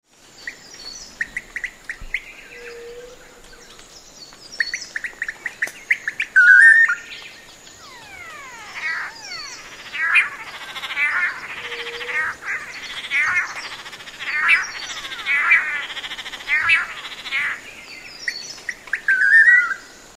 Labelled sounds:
Long-tailed Manakin (Chiroxiphia linearis)
- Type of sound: Song
- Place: Santa Rosa National Park, Costa Rica
- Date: 2006-05-01
- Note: Males dancing at a lek